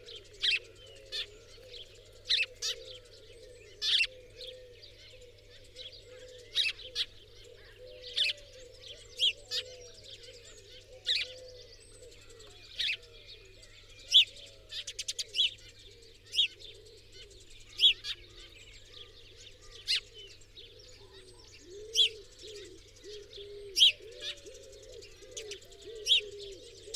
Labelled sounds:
Eurasian Tree Sparrow (Passer montanus)